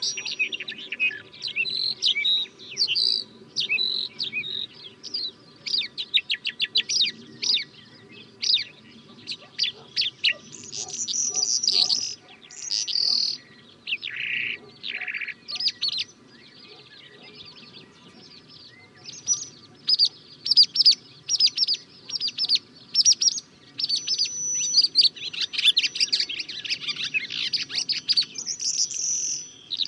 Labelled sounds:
Calandra Lark (Melanocorypha calandra)
- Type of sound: song
- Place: Pokrovnik, Općina Drniš, Šibensko-kninska županija, Croatia
- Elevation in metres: 260
- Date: 2010-05-31 08:00